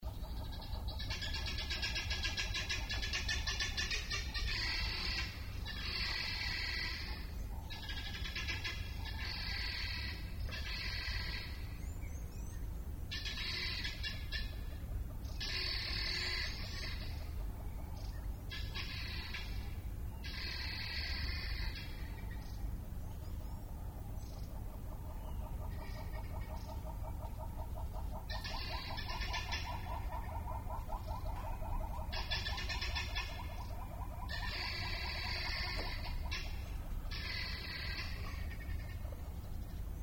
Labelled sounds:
Helmeted Guineafowl (Numida meleagris)
- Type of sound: alarm call
- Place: Hoedspruit, South Africa
- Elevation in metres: 520
- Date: 2008-10-05 05:30